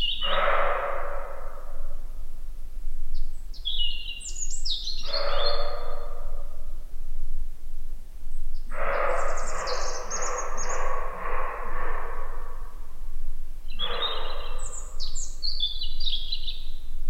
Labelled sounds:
European Robin (Erithacus rubecula)
- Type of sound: song